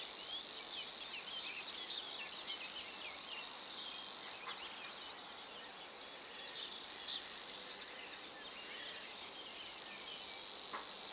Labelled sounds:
Savi's Warbler (Locustella luscinioides)